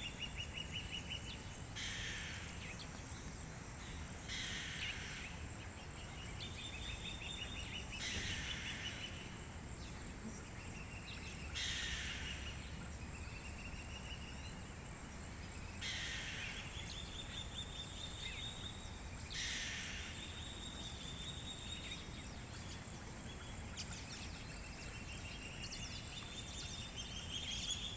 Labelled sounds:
Gabar Goshawk (Micronisus gabar)
- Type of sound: call